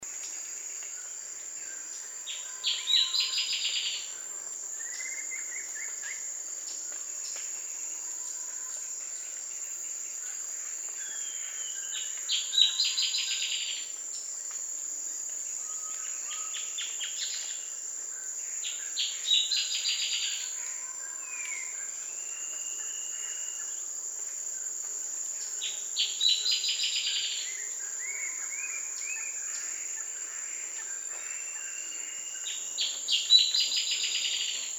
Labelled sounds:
Striated Antbird (Drymophila devillei)
- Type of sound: female song, song
- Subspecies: subochracea
- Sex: male
- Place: Cristalino Jungle Lodge, MT, Brazil
- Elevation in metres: 260
- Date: 2003-11-26 07:15